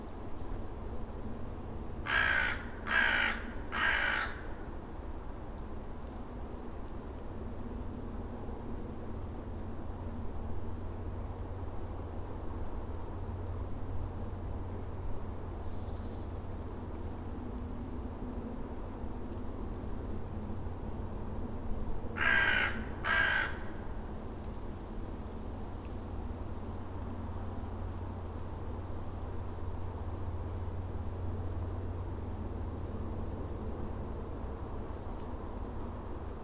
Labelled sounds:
Hooded Crow (Corvus cornix)
- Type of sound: call
- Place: Crawfordsburn, North Down, Northern Ireland, United Kingdom
- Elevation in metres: 40
- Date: 2014-01-27 11:00
- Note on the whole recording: Classic caws from a Hooded Crow. The recording has not been edited and the time duration between calls is authentic. The drawling quality is easy to appreciate against a still background. Discussion about potential minor differences in the cawing quality of Rook (versus Hooded and Carrion Crows) can be read at XC194042. Juvenile Hooded Crows (that sound less guttural and, somehow, 'softer') can be heard at XC194049